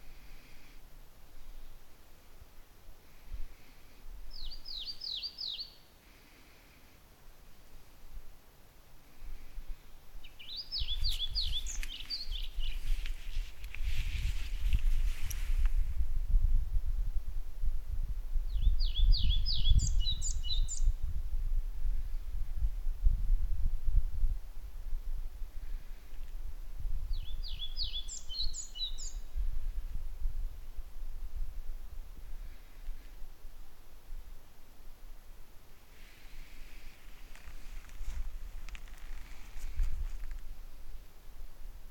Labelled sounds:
European Pied Flycatcher (Ficedula hypoleuca)
- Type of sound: song